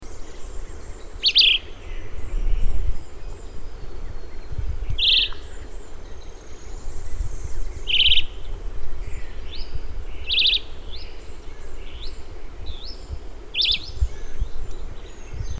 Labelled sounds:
Red-eyed Vireo (Vireo olivaceus)
- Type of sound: song
- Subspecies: diversus
- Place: Forestal Belga (Cruce Caballero), San Pedro, Misiones, Argentina
- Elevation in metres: 420
- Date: 2019-10-11 10:00
- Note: BLL514-05 "AVES ARGENTINAS/AOP Inventario Fauna"